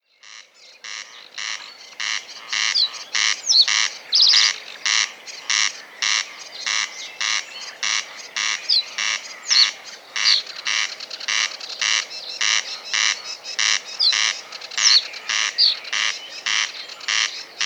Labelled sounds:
Corn Crake (Crex crex)
- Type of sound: song
- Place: Viikki-Vanhankaupunginlahti, Helsinki, Uusimaa, Finland
- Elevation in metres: 0
- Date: 2020-05-19 03:00
- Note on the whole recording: There were altogether five Corncrakes singing in the area